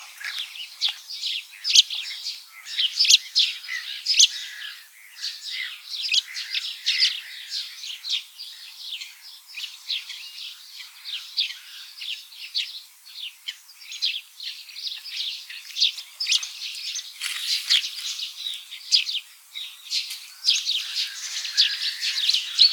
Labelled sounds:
Eurasian Tree Sparrow (Passer montanus)
- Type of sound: call
- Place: Vauvert, Gard, Languedoc-Roussillon, France
- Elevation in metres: 0
- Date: 2017-03-28 05:30